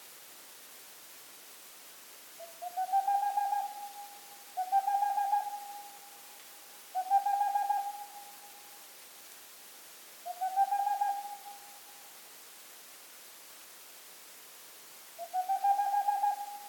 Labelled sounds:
Boreal Owl (Aegolius funereus)
- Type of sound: song